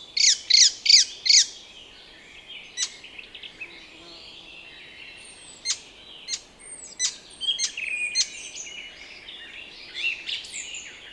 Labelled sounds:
Icterine Warbler (Hippolais icterina)